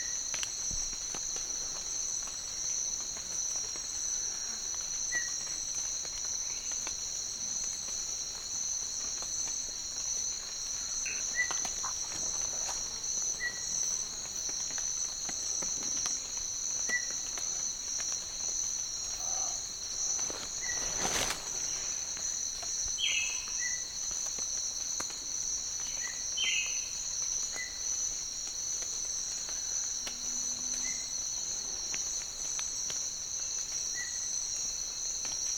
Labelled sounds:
Tagula Honeyeater (Microptilotis vicina)
- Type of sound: song